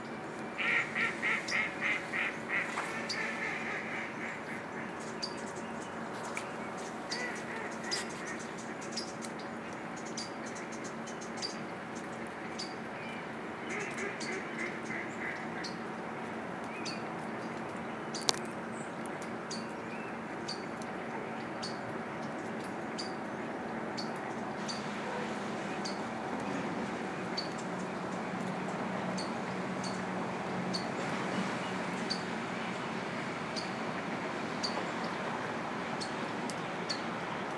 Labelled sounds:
Northern Waterthrush (Parkesia noveboracensis)
- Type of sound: call